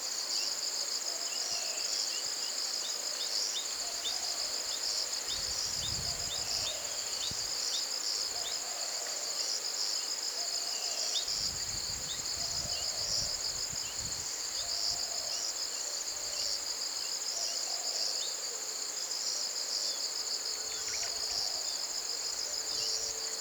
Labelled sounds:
Five-colored Munia (Lonchura quinticolor)
- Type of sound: call
- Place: Assalaino, Lautem, East Timor
- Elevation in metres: 480
- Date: 2013-04-15 16:30
- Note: Perched at edge of dense secondary forest